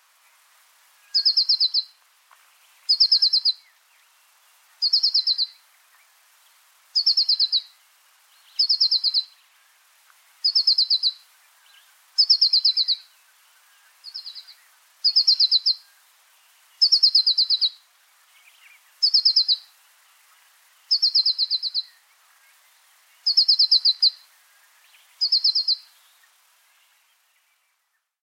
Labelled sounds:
Collared Sunbird (Hedydipna collaris)
- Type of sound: call